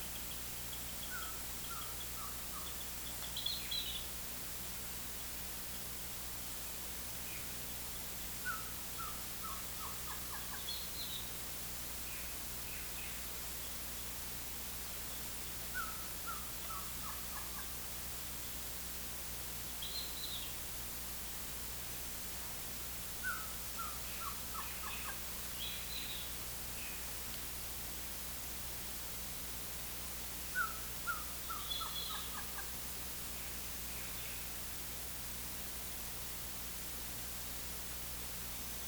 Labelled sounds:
Blackish-grey Antshrike (Thamnophilus nigrocinereus)
- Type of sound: song
- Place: Finca Altamira, Vereda Guaracuara, San Luis de Palenque, Casanare, Colombia
- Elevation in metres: 170
- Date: 2012-07-14 09:30
- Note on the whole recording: Bosque de Galeria.Reference:OHMJPLFA2710